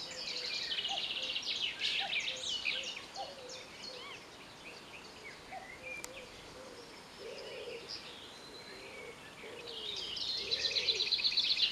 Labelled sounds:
Common Cuckoo (Cuculus canorus)
- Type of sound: song